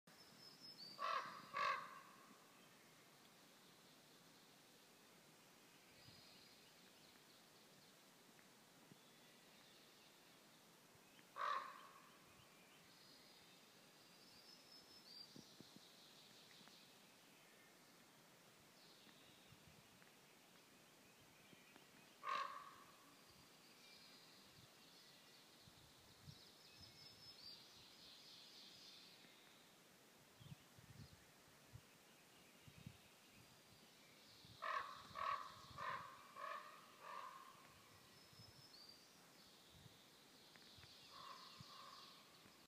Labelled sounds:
Northern Raven (Corvus corax)
- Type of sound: call
- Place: Patterson Gap, United States
- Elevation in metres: 1004
- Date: 2015-04-12 07:00
- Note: Common Raven is an uncommon permanent resident in the Blue Ridge ecoregion of Georgia; the terminus of the Appalachian Mountains in the state represent the southernmost extent of its breeding range east of the Mississippi River. It nests on exposed rocky cliffs at the state's highest elevations, although direct evidence of breeding -- such as active nests, eggs, or dependent young -- is extremely rare. This encounter was one of several on this date and the following day, all of which involved a pair. Most observations (like this one) were of the pair circling, soaring, and calling to one another. Later on this date, the pair was apparently perched somewhere unseen and the birds were engaging in "chatter" calls back and forth, which were difficult to record. Two birds, relating so closely to each other, and remaining in such a small area, is suggestive of nesting nearby -- most likely on Grassy Ridge or Wolf Knob. As is often the case, the cliffs on these peaks are extremely difficult and dangerous to access, and are not visible from any nearby vantage points